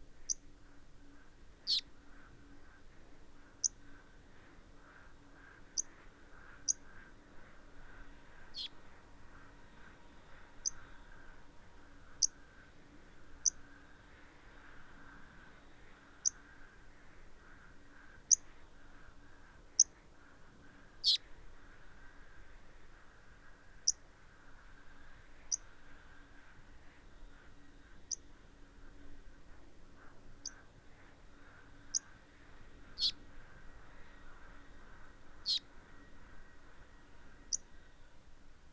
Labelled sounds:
Corn Bunting (Emberiza calandra)
- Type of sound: call